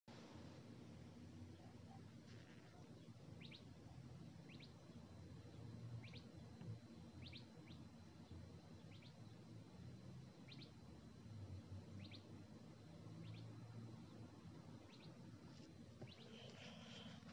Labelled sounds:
Curve-billed Thrasher (Toxostoma curvirostre)
- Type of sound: song
- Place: Texcoco, Texcoco Municipality, Estado de México, Mexico
- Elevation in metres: 2300
- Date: 2021-02-17 15:00